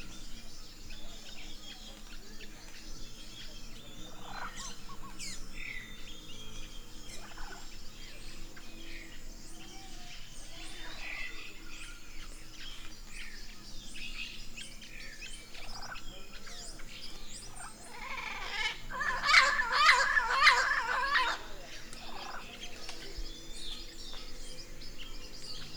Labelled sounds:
Yellow-crowned Amazon (Amazona ochrocephala)
- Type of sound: song